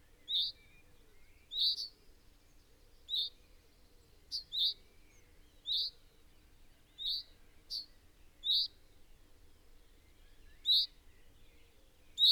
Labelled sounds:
Common Chaffinch (Fringilla coelebs)
- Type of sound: call